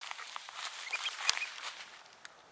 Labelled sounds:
Hudsonian Whimbrel (Numenius hudsonicus)
- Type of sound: call
- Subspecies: hudsonicus
- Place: Sal, Cape Verde
- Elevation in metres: 0
- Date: 2019-01-25 14:00